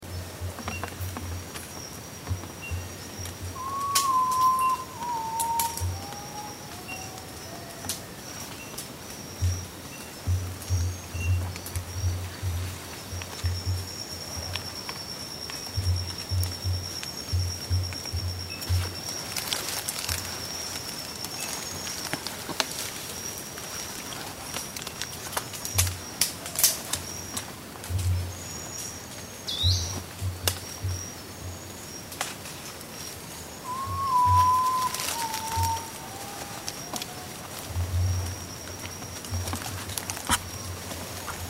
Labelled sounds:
Common Potoo (Nyctibius griseus)
- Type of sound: call
- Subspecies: griseus
- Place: Paragominas, PA, Brazil, Bacia 147
- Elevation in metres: 147
- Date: 2010-08-05 05:45